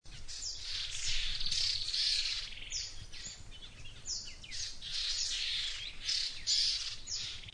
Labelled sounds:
Pin-striped Tit-Babbler (Mixornis gularis)
- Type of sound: call
- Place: Ban Krang, Kaengkrachan NP, Thailand
- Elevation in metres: 320
- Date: 2018-11-17 08:30